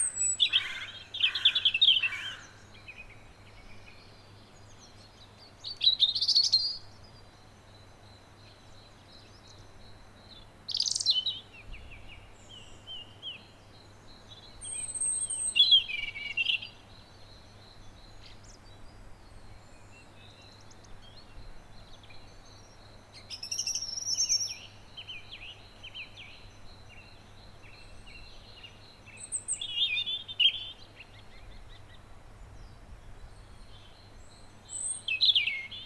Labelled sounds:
European Robin (Erithacus rubecula)
- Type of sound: song